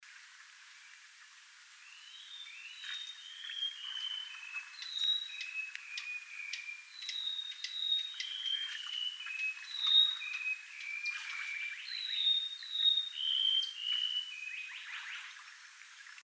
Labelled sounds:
Golden-bellied Gerygone (Gerygone sulphurea)
- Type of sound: song
- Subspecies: flaveola
- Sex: male
- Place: Sulawesi: mangroves north of Tangkoko, Indonesia
- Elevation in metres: 20
- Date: 2014-08-29 06:39